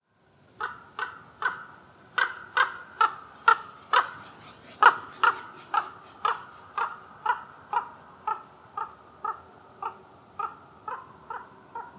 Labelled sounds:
Northern Raven (Corvus corax)
- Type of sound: flight call
- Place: Degersjön, Umeå Municipality, Västerbottens län, Sweden
- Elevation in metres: 50
- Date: 2022-04-01 08:00